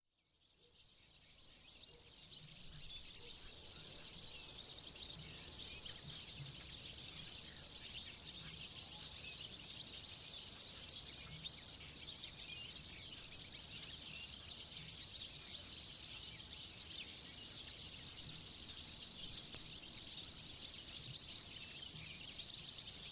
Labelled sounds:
European Serin (Serinus serinus)
- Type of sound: call
- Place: Ancarano, Provincia di Teramo, Abruzzo, Italy
- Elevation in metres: 220
- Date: 2022-01-22 12:00
- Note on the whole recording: A big flock perched on a tree mainly composed of Serins, no less than 50 units, together with Linnets, Goldfinches, Chaffinches and Sparrows